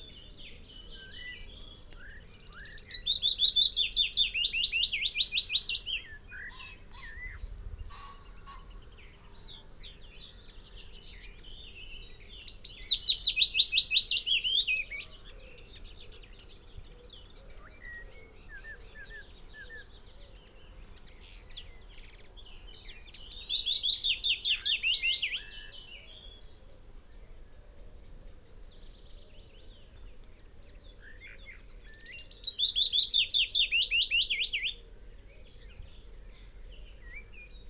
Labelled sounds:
Willow Warbler (Phylloscopus trochilus)
- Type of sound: song